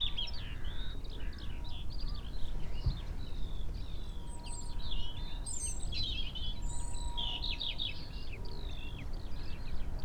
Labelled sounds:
European Robin (Erithacus rubecula)
- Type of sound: song
- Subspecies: melophilus
- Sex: male
- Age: adult
- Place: Ryedale District (near West Lutton), North Yorkshire, England, United Kingdom
- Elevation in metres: 80
- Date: 2023-03-19 08:07